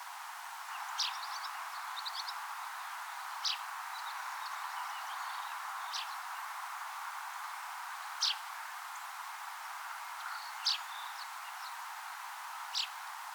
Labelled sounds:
Eurasian Tree Sparrow (Passer montanus)
- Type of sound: song
- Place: Rechka Mishiha village at Baikal Ringing Station, Tankhoy, Irkutsk, Russian Federation
- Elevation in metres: 461
- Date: 2018-05-27 06:54